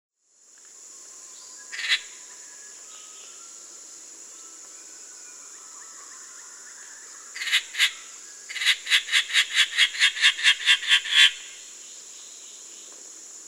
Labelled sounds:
Bornean Black Magpie (Platysmurus aterrimus)
- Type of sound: call
- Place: Kawag Danum, Sabah, Borneo, Malaysia
- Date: 2017-02-18 11:00